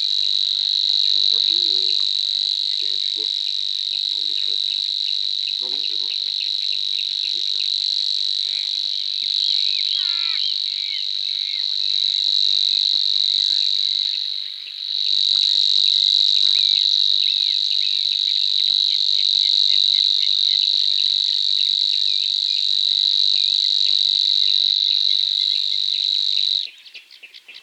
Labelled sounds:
Savi's Warbler (Locustella luscinioides)
- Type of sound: song